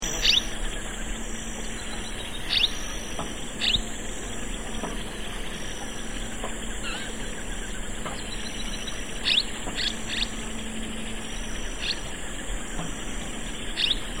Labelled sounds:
Southern Rough-winged Swallow (Stelgidopteryx ruficollis)
- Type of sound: call
- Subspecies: ruficollis
- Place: Hamburgo, Riberalta, Beni, Bolivia
- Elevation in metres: 135
- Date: 1994-04-04 9:15
- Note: A single bird. In marshy and shrubby habitat